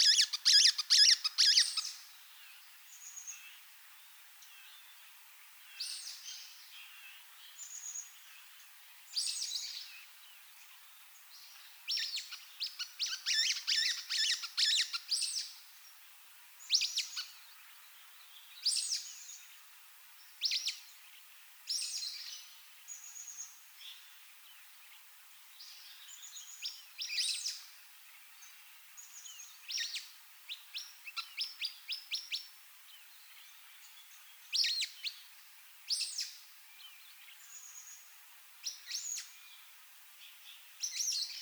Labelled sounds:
Sulphur-bellied Flycatcher (Myiodynastes luteiventris)
- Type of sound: song